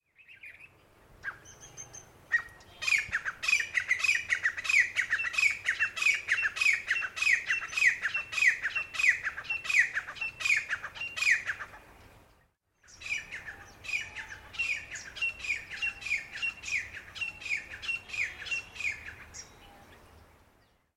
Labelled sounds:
Grey Francolin (Ortygornis pondicerianus)
- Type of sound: call
- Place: Bari, Udaipur, Rajasthan, India
- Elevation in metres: 600
- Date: 2016-12-24 08:30
- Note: Calling from dense scrub on edge of field on bank; two cuts of same bird taken c1min apart